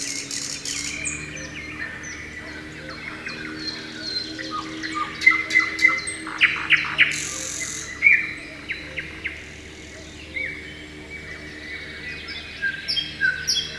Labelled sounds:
Thrush Nightingale (Luscinia luscinia)
- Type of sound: song